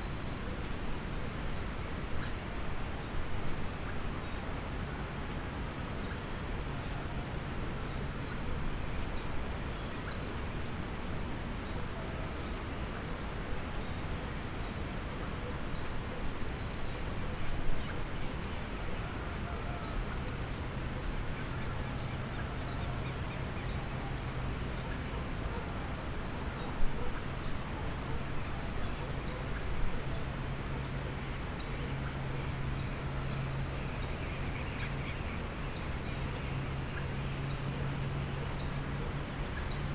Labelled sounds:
Chestnut-headed Tanager (Thlypopsis pyrrhocoma)
- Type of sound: call
- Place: Rio Carreiro, Serafina Corrêa, Rio Grande do Sul, Brazil
- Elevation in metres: 450
- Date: 2009-09-15